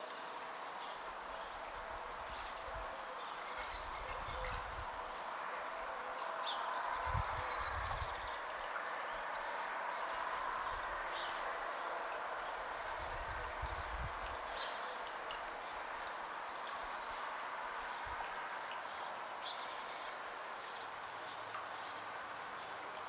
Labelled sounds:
Common Blackbird (Turdus merula)
- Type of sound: flight call
- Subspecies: merula
- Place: Puilboreau, La Rochelle, Charente-Maritime, Nouvelle-Aquitaine, France
- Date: 2016-04-01 06:58